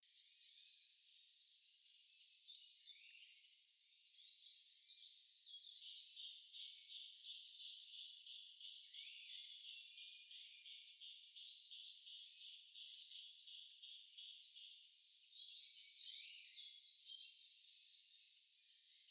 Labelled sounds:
Cryptic Flycatcher (Ficedula crypta)
- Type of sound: song
- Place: Davao City, Davao del Sur, Davao Region, Philippines
- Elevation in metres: 800
- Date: 2016-05-26 06:30
- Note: presumed dawn song, first heard the bird singing very high up (15-20 meters). It moved around often singing from various perches at different heights from 1-20 meters. Seen well